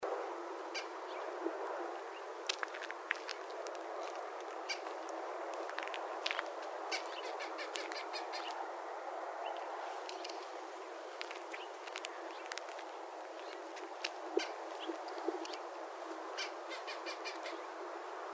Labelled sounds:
Cooper's Hawk (Accipiter cooperii)
- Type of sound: call
- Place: Foothills Expwy and Iris Office Park, Boulder, Boulder County, Colorado, United States
- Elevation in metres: 1600
- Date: 2015-03-11 12:33
- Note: Signal amplified several dB, and noise below 100Hz filtered. Bird near treetop in office park. Recorded with iPhone